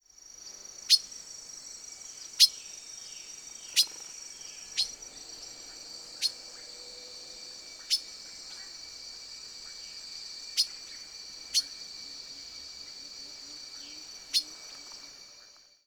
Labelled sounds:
Silver-beaked Tanager (Ramphocelus carbo)
- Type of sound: call
- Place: Arutam community, Ecuador
- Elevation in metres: 950
- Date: 2015-02-13 18:30